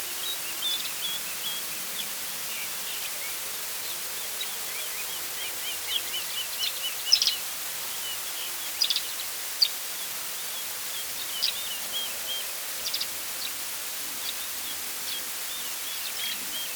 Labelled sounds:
Eurasian Skylark (Alauda arvensis)
- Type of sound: call, flight call
- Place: Arrondissement de Carpentras (near Bédoin), Vaucluse, Provence-Alpes-Côte d'Azur, France
- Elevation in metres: 1800
- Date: 2022-04-28 07:30